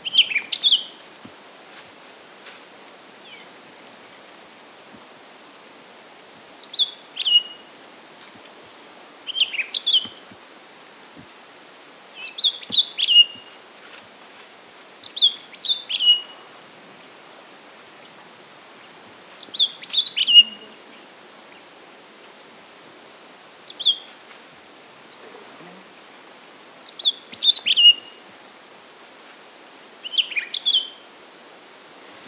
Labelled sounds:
Townsend's Solitaire (Myadestes townsendi)
- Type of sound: song